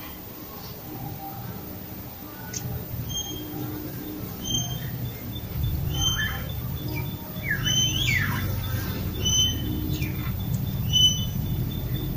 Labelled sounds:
Satin Bowerbird (Ptilonorhynchus violaceus)
- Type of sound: song